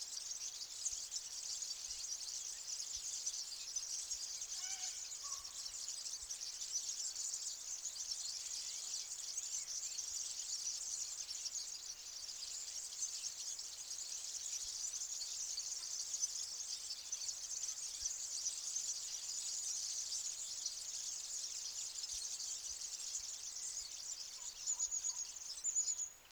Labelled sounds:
European Serin (Serinus serinus)
- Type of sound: song